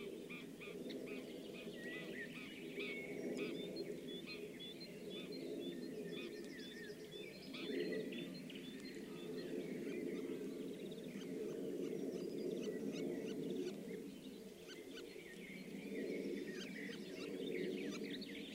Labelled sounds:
Red-backed Shrike (Lanius collurio)